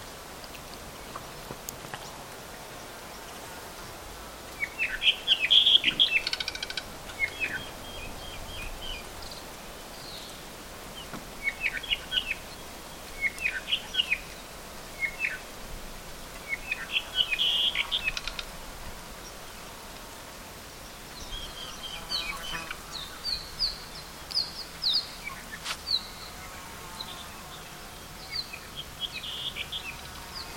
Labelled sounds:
Apapane (Himatione sanguinea)
- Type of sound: song